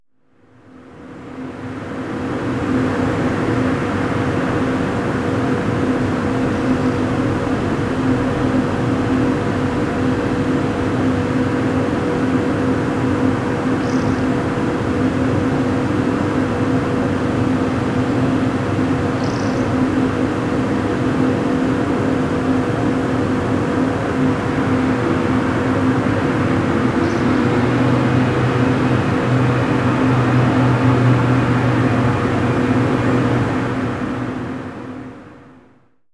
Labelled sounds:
Mistle Thrush (Turdus viscivorus)
- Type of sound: flight call, nocturnal flight call
- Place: Castelnau-le-Lez, Hérault, Occitanie, France
- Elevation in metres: 40
- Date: 2020-03-31 04:30